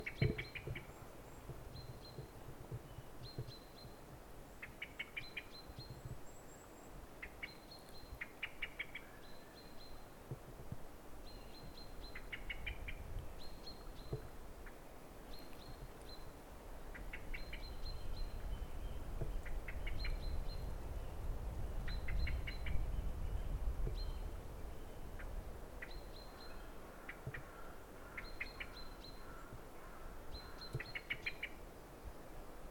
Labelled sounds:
Common Blackbird (Turdus merula)
- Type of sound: alarm call, call, subsong
- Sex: male
- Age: adult
- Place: Kinloch, Isle of Rum, Scotland, United Kingdom
- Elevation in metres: 10
- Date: 2021-04-06 09:13
- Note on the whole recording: Call then sub song then seep call then alarm as flies